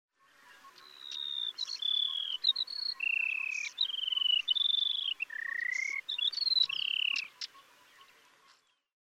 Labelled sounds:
Angolan Lark (Mirafra angolensis)
- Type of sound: song
- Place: Kalwelwa area, Mwinilunga, North-Western province, Zambia
- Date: 2019-09-21 08:00